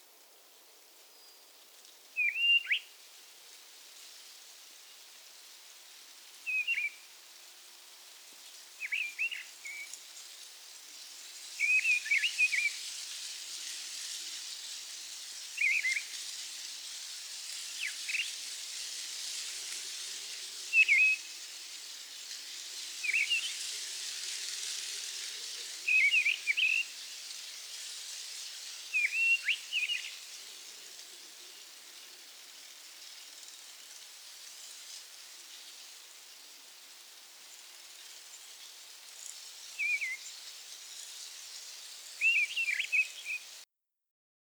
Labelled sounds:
Mistle Thrush (Turdus viscivorus)
- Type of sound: song